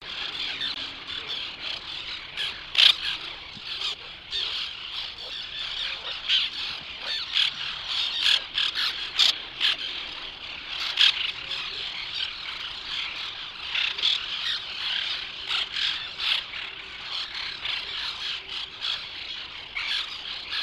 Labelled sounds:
White-winged Tern (Chlidonias leucopterus)
- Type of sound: call
- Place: Biebrza Marshes, Poland
- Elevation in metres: 100
- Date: 2010-05-10 14:57
- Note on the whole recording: Breeding colony in inundation of Biebrza river